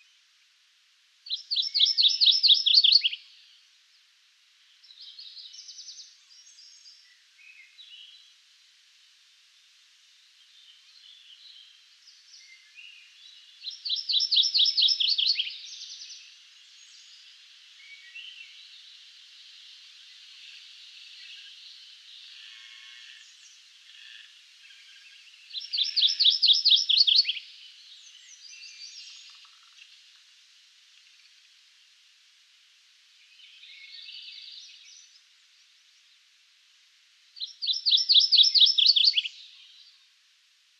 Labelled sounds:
Mourning Warbler (Geothlypis philadelphia)
- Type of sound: song